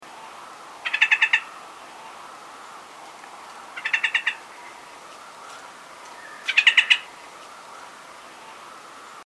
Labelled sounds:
Henna-hooded Foliage-gleaner (Clibanornis erythrocephalus)
- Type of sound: song
- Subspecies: erythrocephalus
- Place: Jorupe NR, Loja, Ecuador
- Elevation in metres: 650
- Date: 2018-03-26